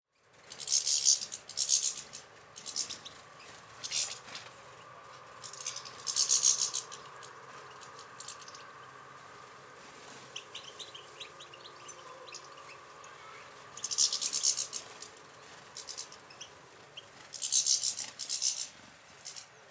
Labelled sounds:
European Goldfinch (Carduelis carduelis)
- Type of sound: call
- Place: Cordes-sur-Ciel, Tarn, Occitanie, France
- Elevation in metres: 280
- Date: 2022-01-29 16:10